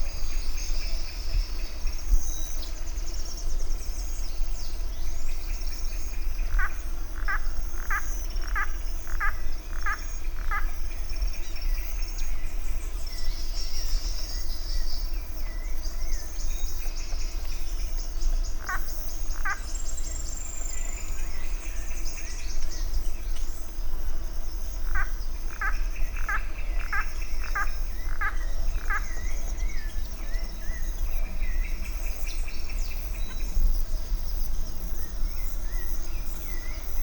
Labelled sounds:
Rio de Janeiro Antbird (Cercomacra brasiliana)
- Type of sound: song